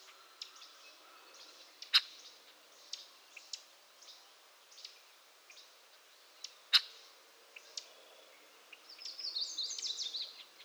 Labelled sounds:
Red-winged Blackbird (Agelaius phoeniceus)